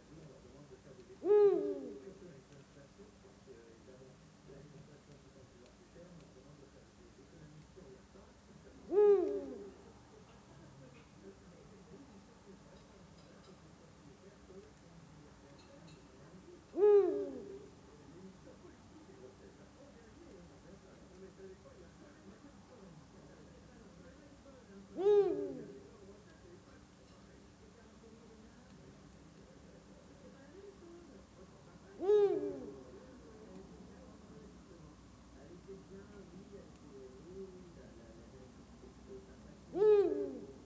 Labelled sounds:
Eurasian Eagle-Owl (Bubo bubo)
- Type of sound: song